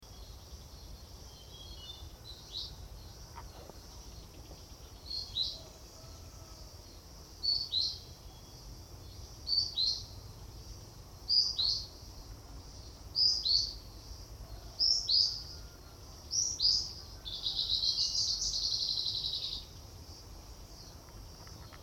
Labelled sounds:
Hodgson's Hawk-Cuckoo (Hierococcyx nisicolor)
- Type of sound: call
- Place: Yuksom, West Sikkim, Sikkim, India
- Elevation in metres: 1600
- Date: 2016-05-11 08:24